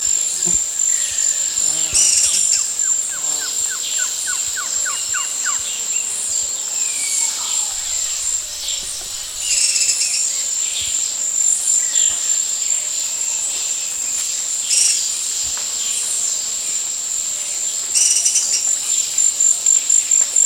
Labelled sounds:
Pale-eyed Pygmy Tyrant (Atalotriccus pilaris)
- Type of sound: song
- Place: Caño Colorado, Monagas, Venezuela
- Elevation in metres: 0
- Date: 1994-11-06 08:00
- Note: ID certainty 100%. (Archiv. tape 12 side A track 20 seq. B)